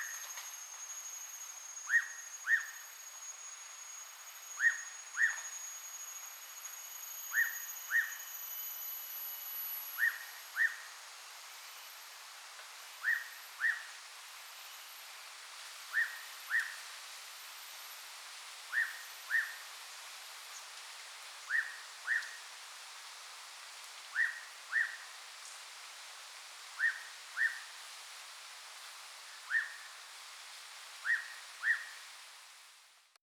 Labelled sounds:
Hooded Pitta (Pitta sordida)
- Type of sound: song